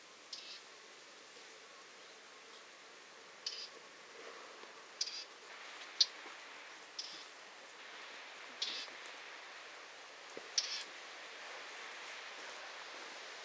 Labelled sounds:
Lesser Whitethroat (Curruca curruca)
- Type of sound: alarm call, call
- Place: Tugrug, Mankhan, Khovd, Mongolia
- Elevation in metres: 1300
- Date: 2022-08-26 09:00